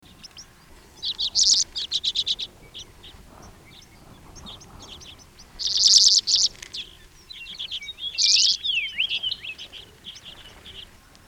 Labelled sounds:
Arctic Redpoll (Acanthis hornemanni)
- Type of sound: song
- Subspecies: exilipes
- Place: Derby Creek, Council Road, Nome Census Area, Alaska, United States
- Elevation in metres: 10
- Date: 2013-05-24 09:15
- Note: Natural vocalizations; song in flight from one of three birds flying over a small drainage filled with willows and surrounded by tundra